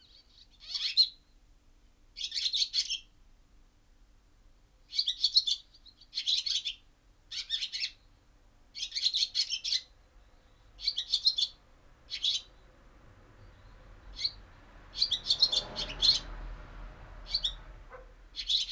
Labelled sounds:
Barn Swallow (Hirundo rustica)
- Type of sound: song